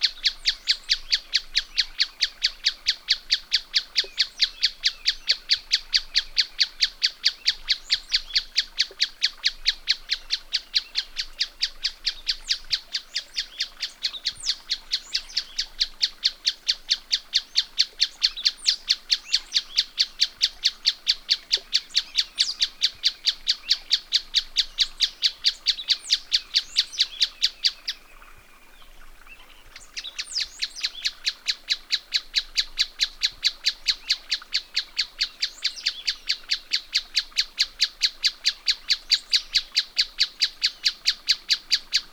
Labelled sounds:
Mouse-colored Tapaculo (Scytalopus speluncae)
- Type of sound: song